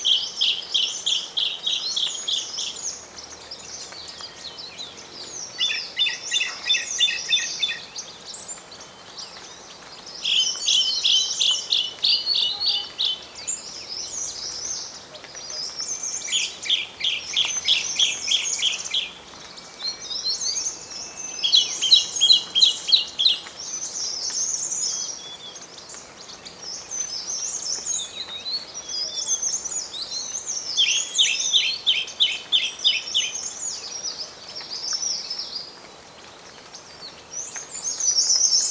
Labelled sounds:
Zappey's Flycatcher (Cyanoptila cumatilis)
- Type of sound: song